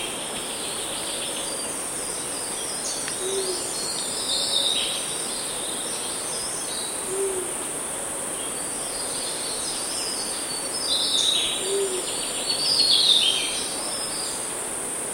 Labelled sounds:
Pink-headed Fruit Dove (Ptilinopus porphyreus)
- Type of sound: song
- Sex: male
- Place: Gede Pangrango National Park, West Java Province, Java, Indonesia
- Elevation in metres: 1700
- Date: 2015-05-24 09:00